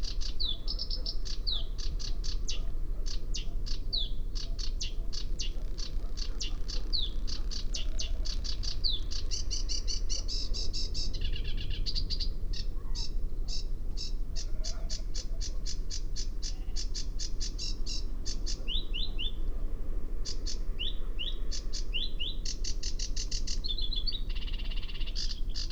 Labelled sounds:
Sedge Warbler (Acrocephalus schoenobaenus)
- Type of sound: song